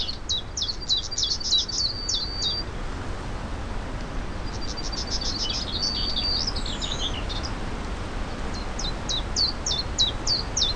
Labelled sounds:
Common Chiffchaff (Phylloscopus collybita)